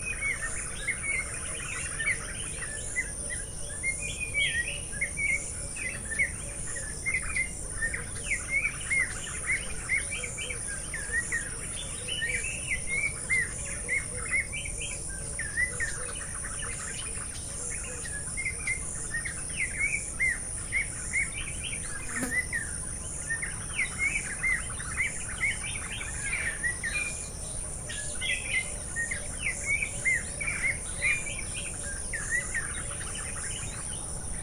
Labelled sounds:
Snowy-crowned Robin-Chat (Cossypha niveicapilla)
- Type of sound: song
- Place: Assinie, Sud-Comoé, Ivory Coast
- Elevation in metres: 10
- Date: 2014-12-18 06:30
- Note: In the dawn chorus. One bird seen just before the song